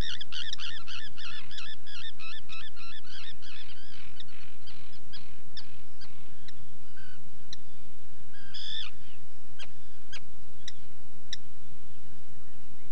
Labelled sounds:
Common Tern (Sterna hirundo)
- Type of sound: flight call